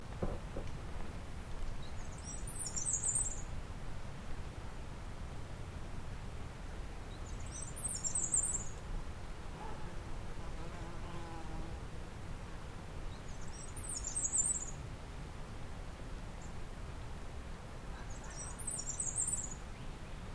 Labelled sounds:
Mountain Wren (Troglodytes solstitialis)
- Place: Paramo Belmira, Colombia
- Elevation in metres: 2900
- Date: 2010-06-24 16:00